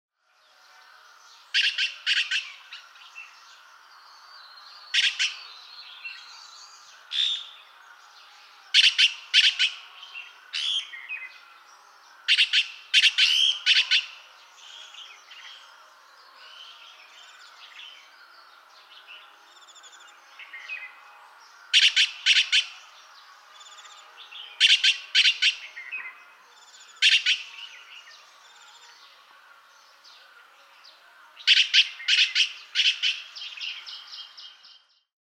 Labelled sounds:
Red-billed Blue Magpie (Urocissa erythroryncha)